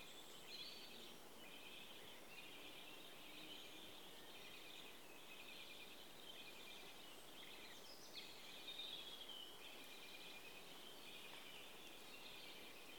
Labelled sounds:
Black Stork (Ciconia nigra)